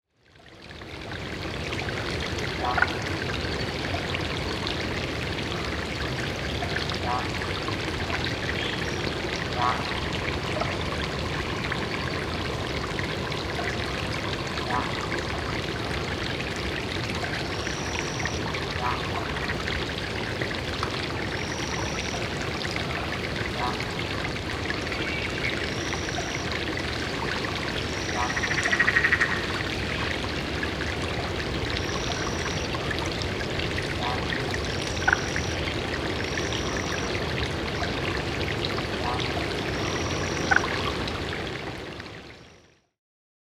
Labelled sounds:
Great Barred-Frog (Mixophyes fasciolatus)
- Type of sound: advertisement call
- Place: Nightcap National Park (near Nightcap), New South Wales, Australia
- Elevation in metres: 460
- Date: 2015-10-16 20:00